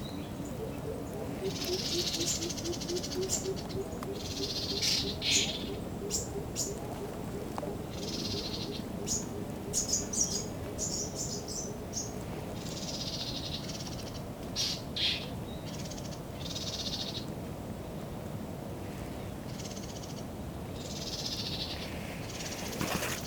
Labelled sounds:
Burmese Shrike (Lanius collurioides)
- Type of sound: alarm call